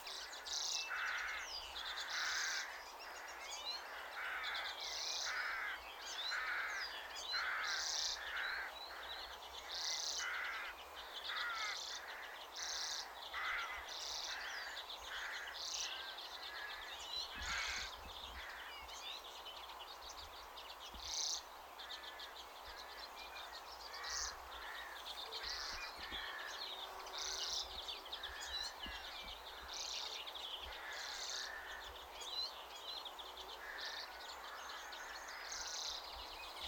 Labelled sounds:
Lesser Redpoll (Acanthis cabaret)
- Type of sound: call
- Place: Ralph's Grove, Laois, County Laois, Ireland
- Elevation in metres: 120
- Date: 2022-04-26 13:00